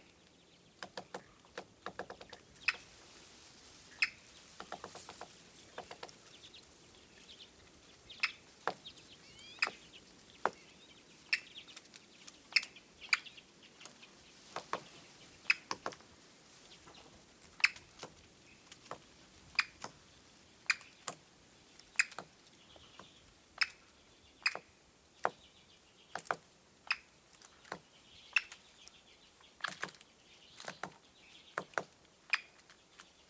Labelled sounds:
Black-backed Woodpecker (Picoides arcticus)